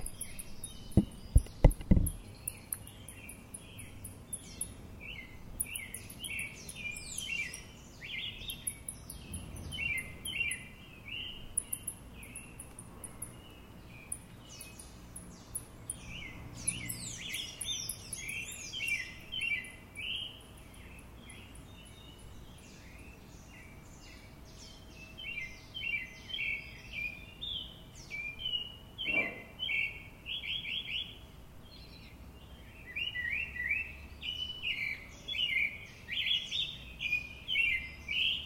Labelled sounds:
Black-billed Thrush (Turdus ignobilis)
- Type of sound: dawn song